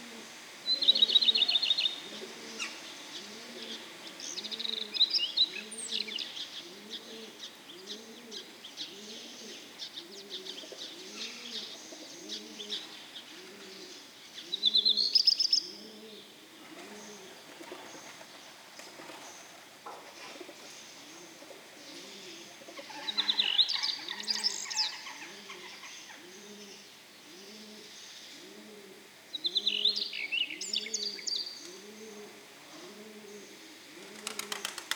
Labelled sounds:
Common Redstart (Phoenicurus phoenicurus)